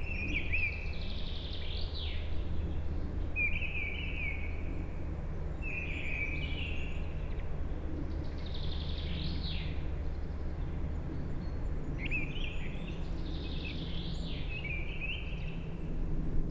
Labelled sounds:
Mistle Thrush (Turdus viscivorus)
- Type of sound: song